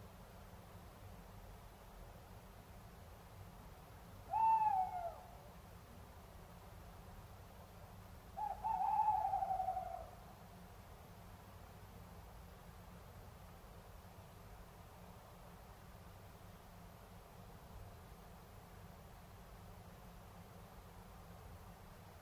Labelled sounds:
Tawny Owl (Strix aluco)
- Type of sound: song